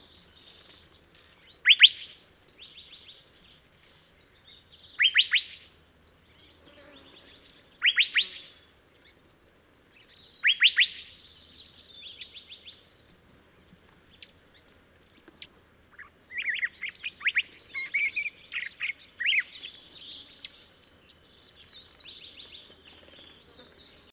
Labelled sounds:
Curve-billed Thrasher (Toxostoma curvirostre)